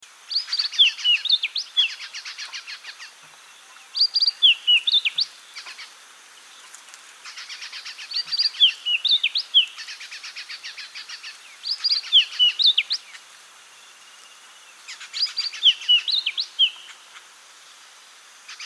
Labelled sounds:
White-browed Scrub Robin (Cercotrichas leucophrys)
- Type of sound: song
- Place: Arusha National Park, road to Momela Lakes, Arumeru, Arusha Region, Tanzania
- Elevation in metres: 1500
- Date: 2017-11-09 15:42
- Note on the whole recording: [many thanks to James Bradley for assisting with identification]